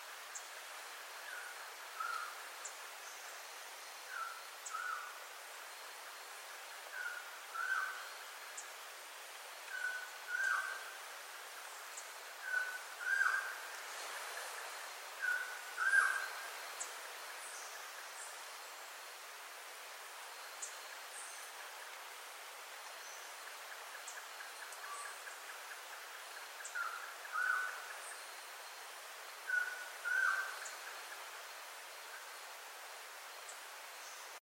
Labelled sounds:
Crested Quetzal (Pharomachrus antisianus)
- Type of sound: song